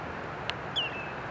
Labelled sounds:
Common Redshank (Tringa totanus)
- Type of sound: nocturnal flight call
- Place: Cost ar Reun, Ouessant, Finistère, Bretagne, France
- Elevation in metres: 20
- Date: 2019-09-22 02:00